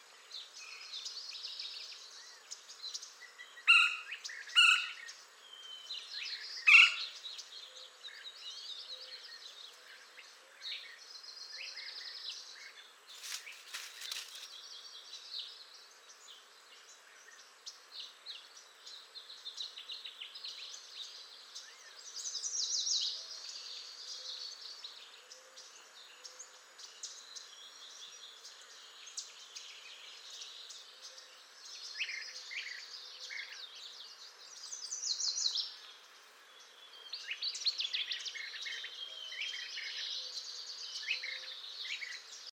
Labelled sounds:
Northern Waterthrush (Parkesia noveboracensis)